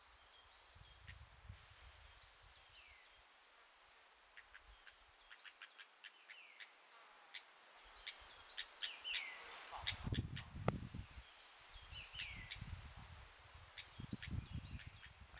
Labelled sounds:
Himalayan Bluetail (Tarsiger rufilatus)
- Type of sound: call
- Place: Wanglang Nature Reserve, Sichuan, China
- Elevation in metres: 2600
- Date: 2021-07-12 11:14